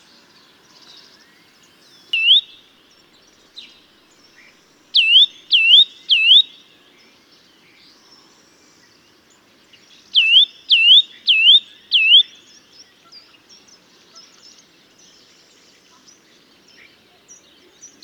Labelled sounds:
Eurasian Nuthatch (Sitta europaea)
- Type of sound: song